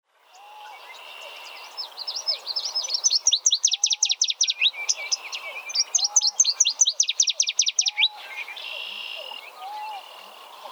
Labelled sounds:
Northern Waterthrush (Parkesia noveboracensis)
- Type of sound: song
- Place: Marais Léon-Provancher, Portneuf, Québec, Canada
- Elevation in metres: 10
- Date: 2017-05-20 06:34
- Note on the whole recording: Singing from low vegetation at water's edge. Habitat: marsh, shrubland